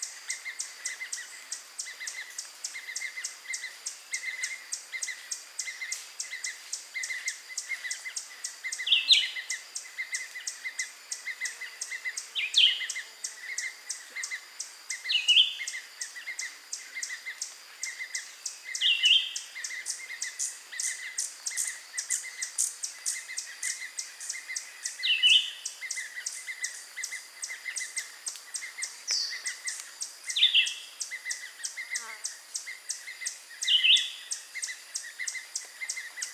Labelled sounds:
Rufous-margined Antwren (Herpsilochmus rufimarginatus)
- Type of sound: alarm call